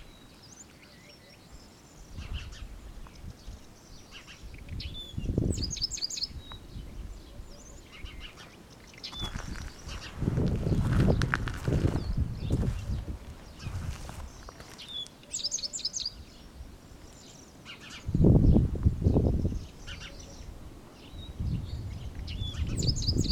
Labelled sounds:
Common Redstart (Phoenicurus phoenicurus)
- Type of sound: song